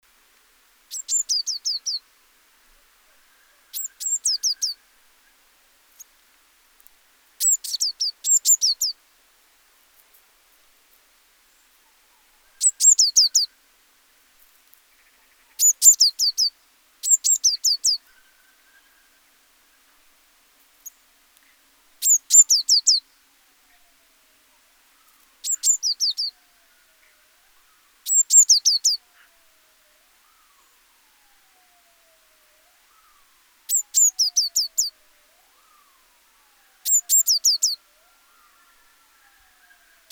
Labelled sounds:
Eurasian Blue Tit (Cyanistes caeruleus)
- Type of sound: song
- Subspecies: caeruleus
- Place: Warszawa (near Warsaw), Warszawa, Masovian Voivodeship, Poland
- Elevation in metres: 80
- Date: 2013-02-08 14:00